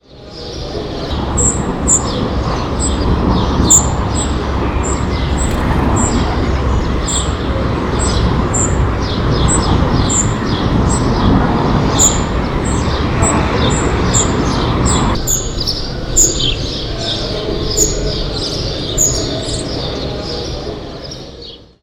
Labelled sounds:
Spotted Flycatcher (Muscicapa striata)
- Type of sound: begging call
- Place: Palazzolo sull'Oglio, Provincia di Brescia, Lombardia, Italy
- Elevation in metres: 160
- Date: 2019-06-29 13:34